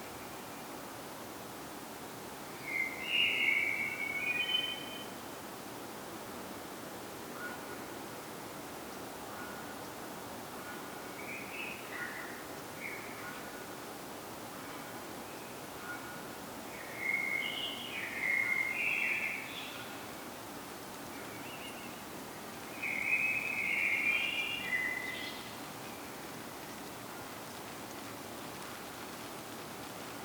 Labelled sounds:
Common Blackbird (Turdus merula)
- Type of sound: song